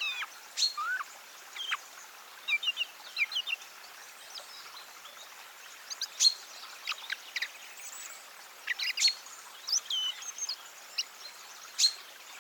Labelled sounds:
Song Thrush (Turdus philomelos)
- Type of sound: subsong